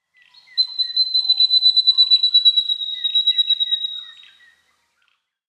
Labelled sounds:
Eastern Spinebill (Acanthorhynchus tenuirostris)
- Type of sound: song
- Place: Capertee National Park, NSW, Australia
- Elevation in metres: 440
- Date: 2015-08-21 09:00
- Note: Piping song